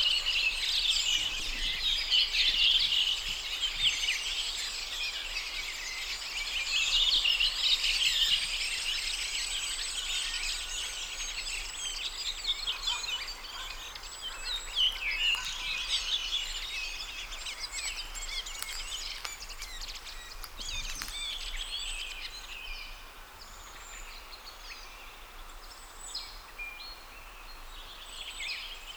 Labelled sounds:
Redwing (Turdus iliacus)